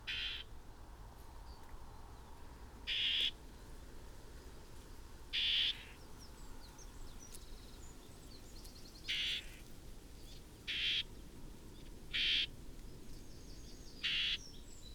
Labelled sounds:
Common Whitethroat (Curruca communis)
- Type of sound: call
- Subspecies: communis
- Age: adult
- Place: Ryedale District, (near West Lutton), North Yorkshire, England, United Kingdom
- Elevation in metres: 150
- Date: 2019-07-05 07:30